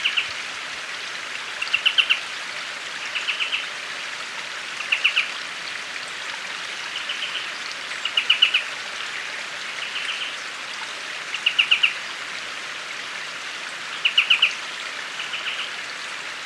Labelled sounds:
Ochre-flanked Tapaculo (Eugralla paradoxa)